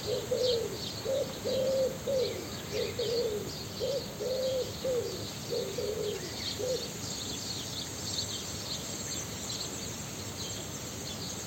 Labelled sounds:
Common Wood Pigeon (Columba palumbus)
- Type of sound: song